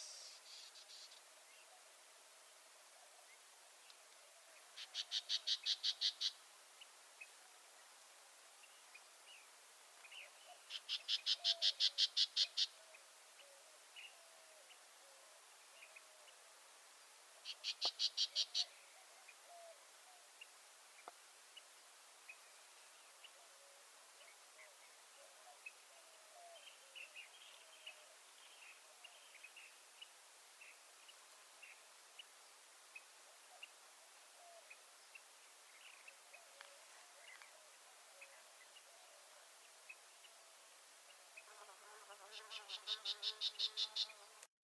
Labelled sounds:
Black-tailed Gnatcatcher (Polioptila melanura)
- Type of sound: call